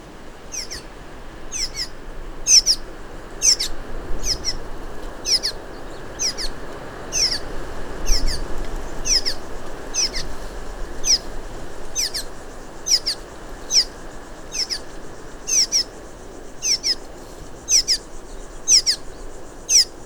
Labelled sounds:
Bronzed Cowbird (Molothrus aeneus)
- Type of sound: begging call
- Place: General Bravo, Nuevo León, Mexico
- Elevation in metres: 260
- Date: 2017-07-20 11:00
- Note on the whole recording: wildtronics mono amplified TAscam DR05 very windy morning a young feed by Hooded Oriole